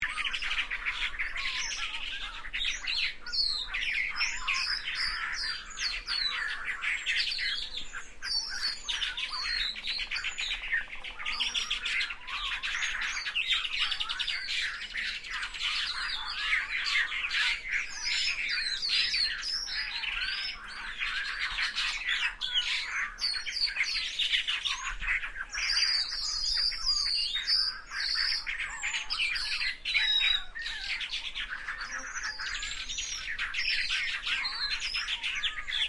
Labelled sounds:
Long-tailed Mockingbird (Mimus longicaudatus)
- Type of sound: call
- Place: Chaparri Lodge, Lambayeque, Peru
- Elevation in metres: 440
- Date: 2011-05-10 11:09
- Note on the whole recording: communal chatter from several birds at a roost area near the lodge grounds. The mockingbird 'epicenter' of Chaparri